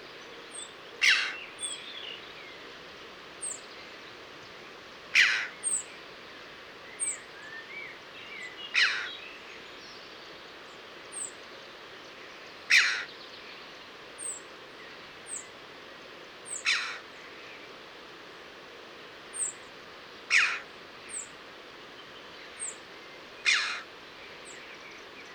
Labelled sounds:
Red-billed Chough (Pyrrhocorax pyrrhocorax)
- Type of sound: call
- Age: adult
- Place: Vega de Toledo (near San Martín de Montalbán), Toledo, Castile-La Mancha, Spain
- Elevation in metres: 600
- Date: 2023-05-31 21:00
- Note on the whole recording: Bird perched on the walls of a ruined castle